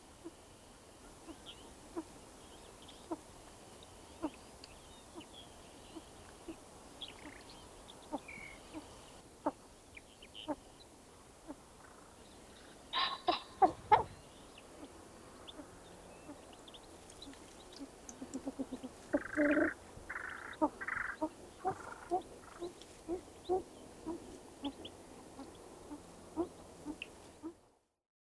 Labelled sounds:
Common Pheasant (Phasianus colchicus)
- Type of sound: call